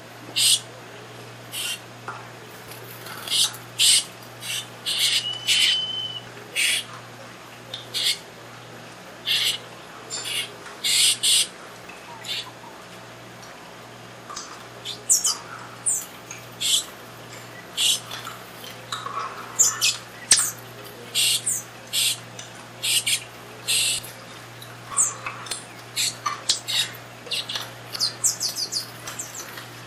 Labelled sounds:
Blue Dacnis (Dacnis cayana)
- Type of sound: call
- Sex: female
- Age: adult, nestling
- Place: Reserva do Setor Sítio de Recreio Caraíbas-Goiânia, Goiás, Brazil
- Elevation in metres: 750
- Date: 2022-04-01 15:57
- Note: Jovem fêmea de Dacnis cayana pedindo comida para sua mãe